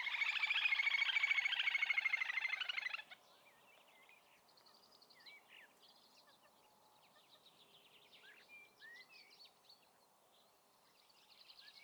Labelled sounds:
Little Grebe (Tachybaptus ruficollis)
- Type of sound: song